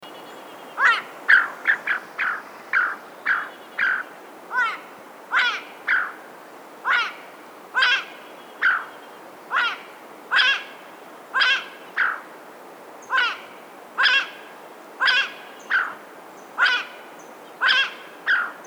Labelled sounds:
Verreaux's Monal-Partridge (Tetraophasis obscurus)
- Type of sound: song
- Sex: male
- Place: below Mengbishan, Sichuan, China
- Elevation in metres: 4100
- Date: 2013-06-01 15:30
- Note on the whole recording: Same bird as on XC161186